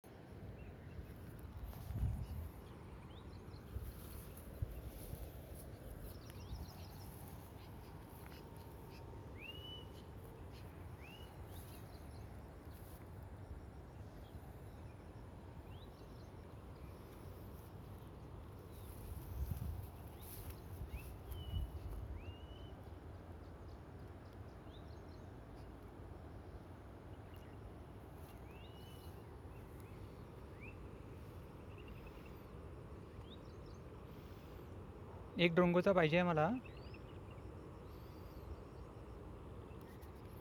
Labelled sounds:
Black Drongo (Dicrurus macrocercus)
- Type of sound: call, imitation
- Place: BTPS Tapti River, India
- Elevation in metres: 190
- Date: 2019-07-29